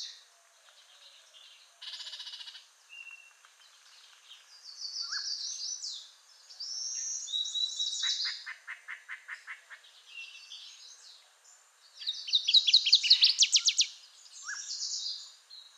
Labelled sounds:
Northern Waterthrush (Parkesia noveboracensis)